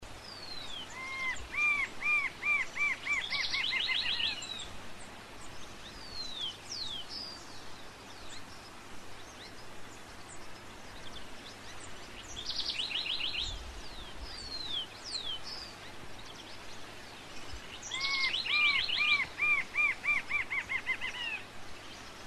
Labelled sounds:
Rufous-capped Antshrike (Thamnophilus ruficapillus)
- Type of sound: song
- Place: Gocta, near Chachapoyas, Amazonas, Peru
- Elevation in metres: 2000
- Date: 2006-05-27 10:00